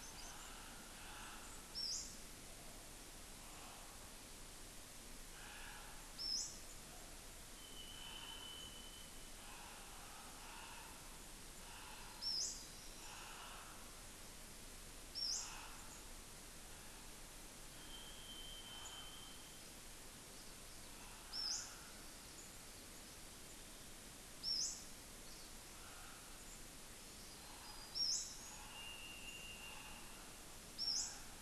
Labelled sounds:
Pacific-slope Flycatcher (Empidonax difficilis)
- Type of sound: song